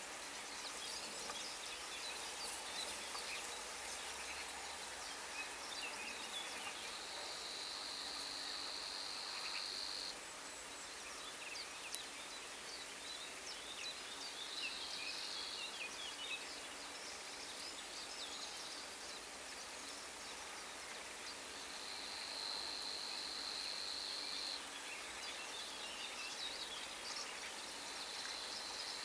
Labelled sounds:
Savi's Warbler (Locustella luscinioides)